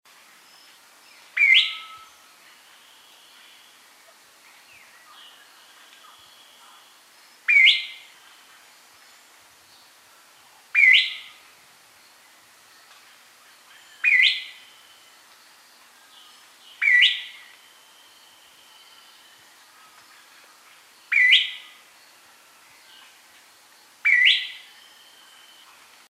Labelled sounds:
Blue-backed Manakin (Chiroxiphia pareola)
- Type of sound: call
- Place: Rio Cristalino, Alta Floresta, Mato Grosso, Brazil
- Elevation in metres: 260
- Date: 2008-08-29 6:35
- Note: DCB 639-10B, female plumage